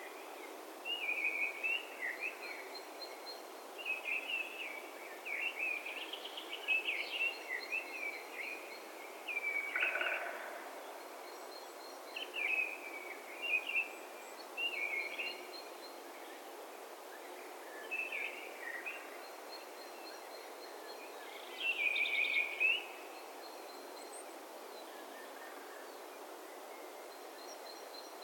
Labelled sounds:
Great Spotted Woodpecker (Dendrocopos major)